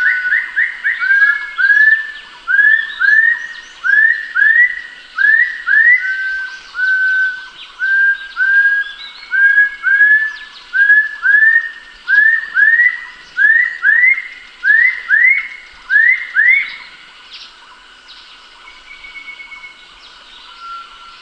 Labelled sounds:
Rufous-throated Partridge (Arborophila rufogularis)
- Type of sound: song